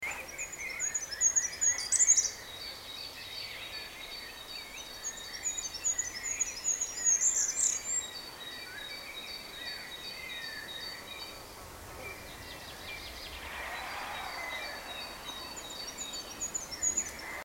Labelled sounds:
Goldcrest (Regulus regulus)
- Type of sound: song
- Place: Vierhouterbosch, Vierhouten, Veluwe, Gelderland, Netherlands
- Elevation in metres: 40
- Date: 2016-05-19 15:05